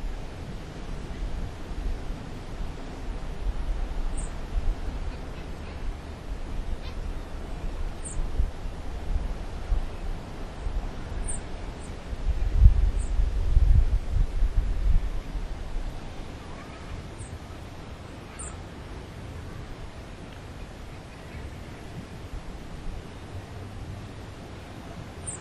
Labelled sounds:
Chestnut-backed Chickadee (Poecile rufescens)
- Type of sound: call